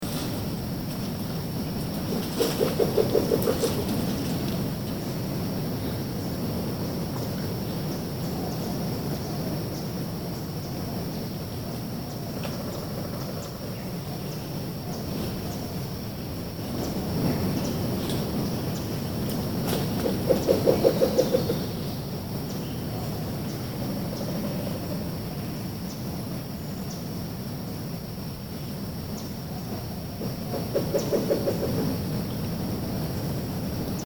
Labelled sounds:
Spectacled Owl (Pulsatrix perspicillata)
- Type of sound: song
- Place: ANP Barra de Santiago (Isla Zanate y Cerro Colorado), Jujutla, Ahuachapán, El Salvador
- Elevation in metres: 20
- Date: 2015-02-18 07:30